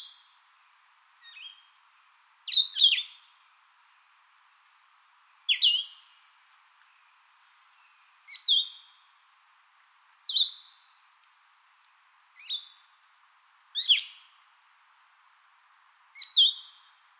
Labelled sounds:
Blue-headed Vireo (Vireo solitarius)
- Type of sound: song